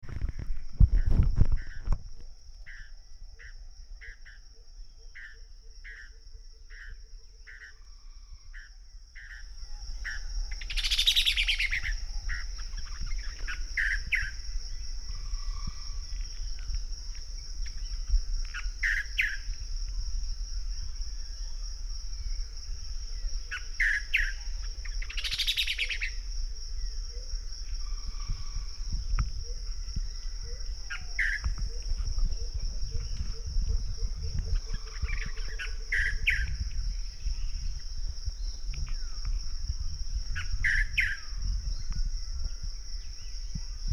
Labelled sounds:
White-bearded Greenbul (Criniger ndussumensis)
- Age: adult
- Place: Belize, Cabinda, Angola
- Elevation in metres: 360
- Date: 2022-09-24 10:00
- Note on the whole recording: First record of White-bearded Greenbul for Angola. Associated with the following publication: Mills MSL, Ferreira R, Vaz Pinto P. 2023. Twenty-three new bird species for Angola, including Mayombe National Park in Cabinda Province, and other noteworthy records. Ostrich 2023: 1-8